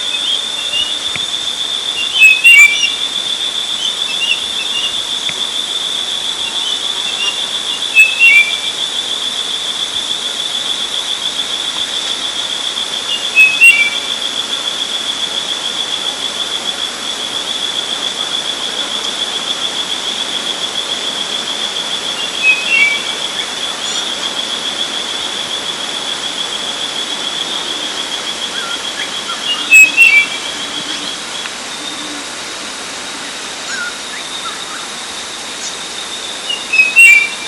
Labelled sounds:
White-starred Robin (Pogonocichla stellata)
- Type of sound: song